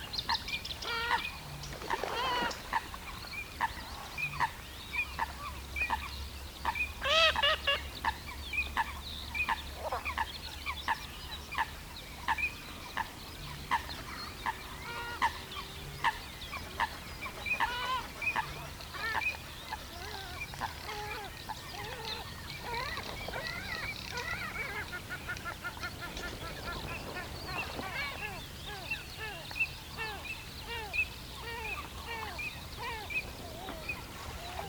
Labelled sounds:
Eurasian Teal (Anas crecca)